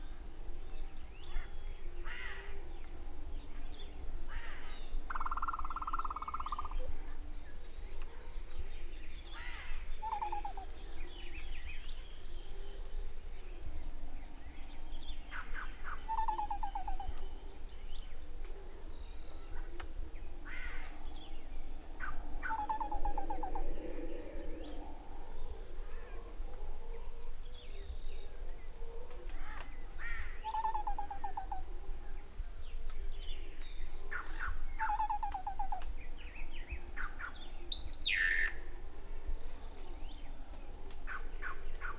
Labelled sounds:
Solitary Cacique (Cacicus solitarius)